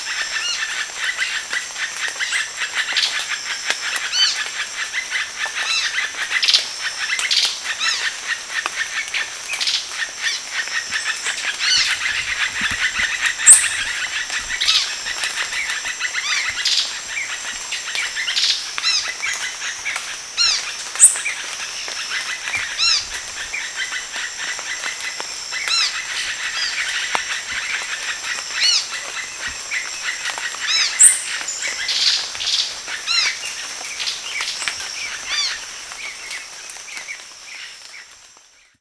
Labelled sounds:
Cinereous Antshrike (Thamnomanes caesius)